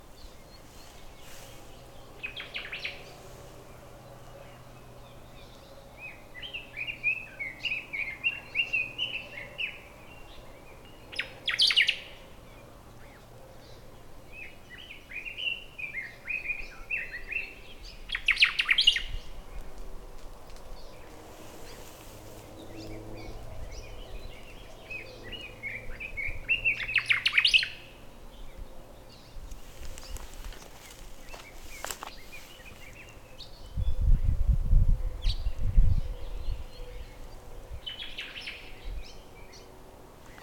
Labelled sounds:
Omao (Myadestes obscurus)
- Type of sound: song
- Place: Kipuka Ainahou, Pu'u O'o Trail, Hawaii County, Hawaii, United States
- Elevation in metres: 1800
- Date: 2015-06-12 07:00